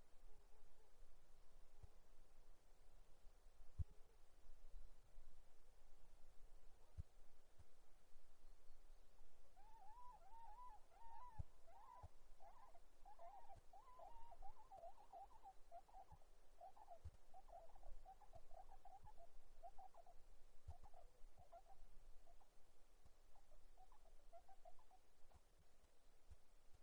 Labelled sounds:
Tundra Swan (Cygnus columbianus)
- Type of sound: call